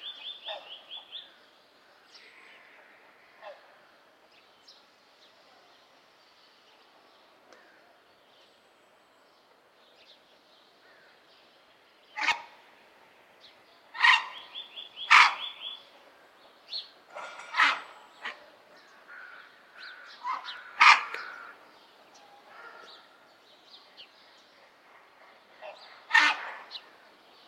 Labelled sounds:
Grey Heron (Ardea cinerea)
- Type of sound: call